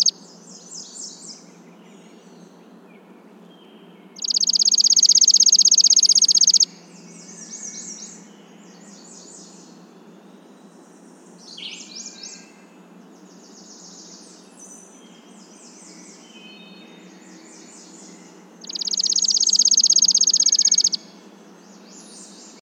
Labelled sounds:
Chipping Sparrow (Spizella passerina)
- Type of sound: song